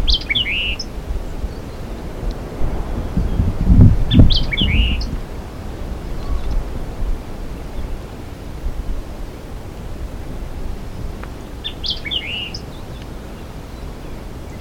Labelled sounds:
White-eyed Vireo (Vireo griseus)
- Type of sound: song